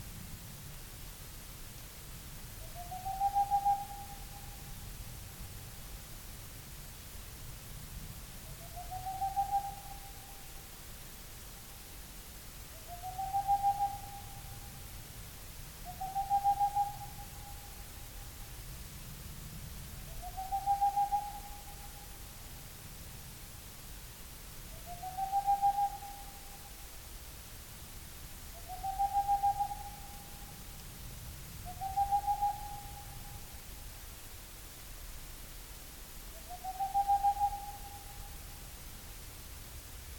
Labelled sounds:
Boreal Owl (Aegolius funereus)
- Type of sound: song